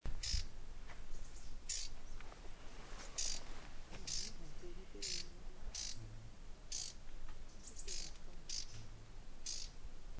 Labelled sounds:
Aberrant Bush Warbler (Horornis flavolivaceus)
- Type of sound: call
- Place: Doi Lang, Fang District, Chiang Mai, Thailand
- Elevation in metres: 1600
- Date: 2019-01-01 09:00